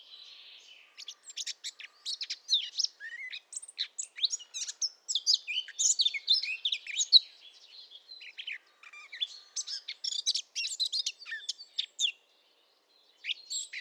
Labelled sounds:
Eurasian Blackcap (Sylvia atricapilla)